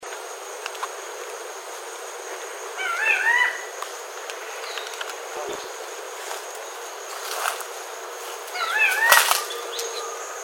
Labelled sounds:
Unicolored Thrush (Turdus haplochrous)
- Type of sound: call
- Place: La Habana, El Cutal, Beni dept., Bolivia
- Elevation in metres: 160
- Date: 2010-09-11 10:15